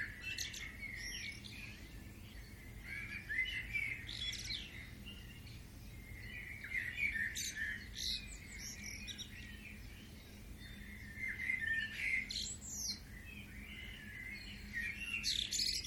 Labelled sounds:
Common Blackbird (Turdus merula)
- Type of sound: song